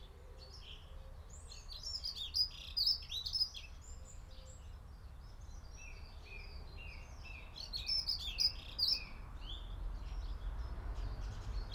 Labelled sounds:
Dunnock (Prunella modularis)
- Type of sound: song
- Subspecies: occidentalis
- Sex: male
- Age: adult
- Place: Ryedale District (near Helperthorpe), North Yorkshire, England, United Kingdom
- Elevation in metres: 80
- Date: 2023-02-06 08:30